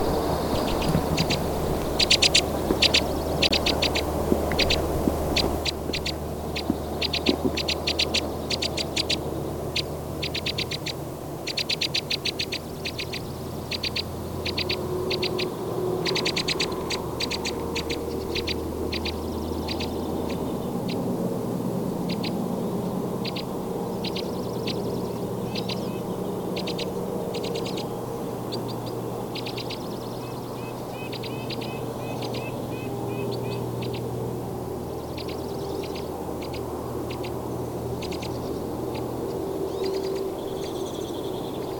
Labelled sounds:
Two-barred Crossbill (Loxia leucoptera)
- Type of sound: call
- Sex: male
- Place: Enterprise Road, Stop 2, (near Lac la Hache), Cariboo, British Columbia, Canada
- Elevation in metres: 800
- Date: 2019-04-01 09:13
- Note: Calls heard in an area with extensive Douglas-firs. Equipment: Sony PCM-M10, Sennheiser ME62, and a Telinga 22 inch parabola hand-held